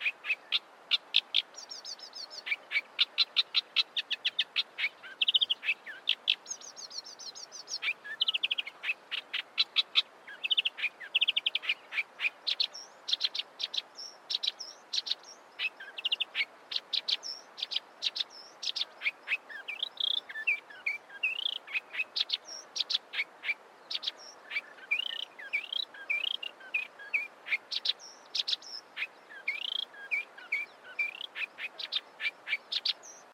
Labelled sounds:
African Reed Warbler (Acrocephalus baeticatus)
- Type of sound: song